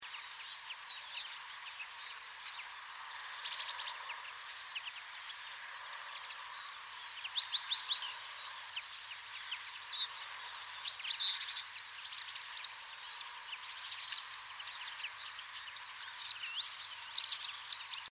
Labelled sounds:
Rustic Bunting (Emberiza rustica)
- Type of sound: flight call
- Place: Horns Båtvarv, Sweden
- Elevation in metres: 0
- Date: 2022-09-18 06:43